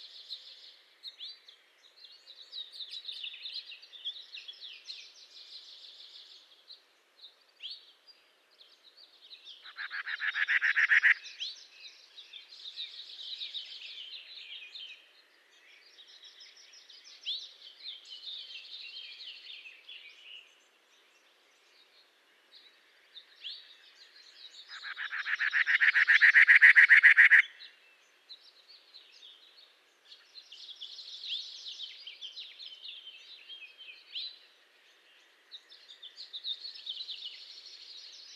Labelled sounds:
Cactus Wren (Campylorhynchus brunneicapillus)
- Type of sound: song